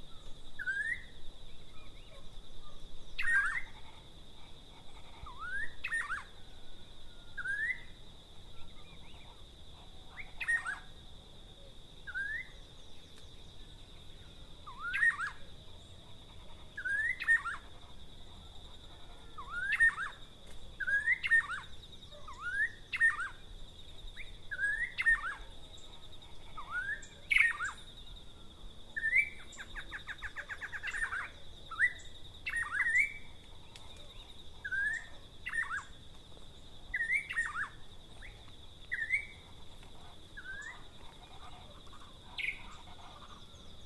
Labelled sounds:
Rosy Thrush-tanager (Rhodinocichla rosea)